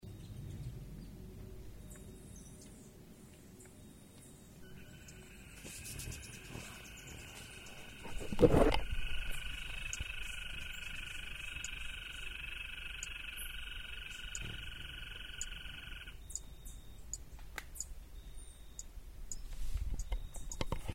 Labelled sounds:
Spillmann's Tapaculo (Scytalopus spillmanni)
- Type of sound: song
- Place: Reserva Natural Mesenia - Paramillo, Colombia
- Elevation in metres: 2550
- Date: 2013-07-12 14:00